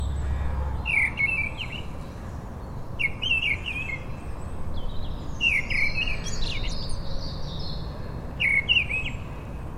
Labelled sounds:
Mistle Thrush (Turdus viscivorus)
- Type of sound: song
- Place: Dundonald, Belfast, Northern Ireland, United Kingdom
- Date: 2014-04-07 14:00
- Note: Bird singing during total overcast with rain about to start